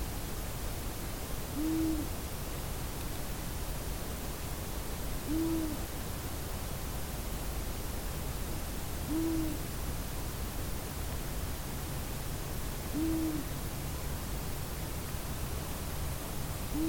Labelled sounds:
Long-eared Owl (Asio otus)
- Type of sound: song